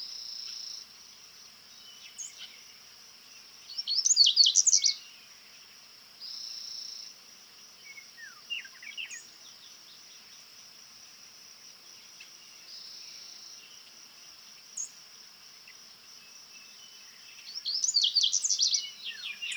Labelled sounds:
Lazuli Bunting (Passerina amoena)
- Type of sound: song